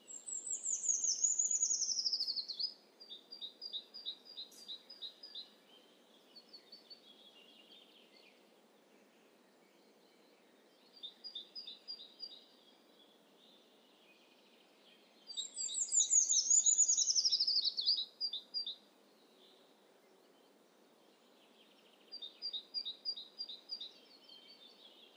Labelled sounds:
Eurasian Treecreeper (Certhia familiaris)
- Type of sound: song